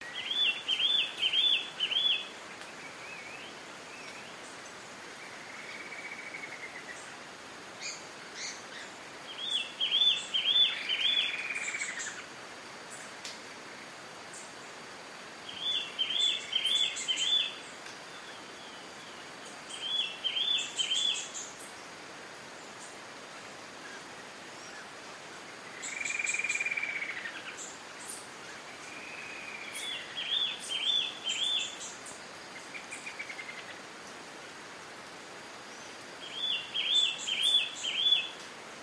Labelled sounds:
Grey-eyed Greenlet (Hylophilus amaurocephalus)
- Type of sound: song
- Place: Itabirito, Minas Gerais, Brazil
- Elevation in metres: 850
- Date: 2013-04-25 08:00